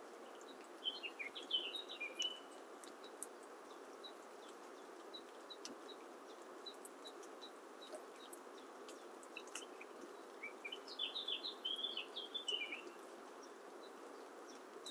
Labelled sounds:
Eurasian Blackcap (Sylvia atricapilla)
- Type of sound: song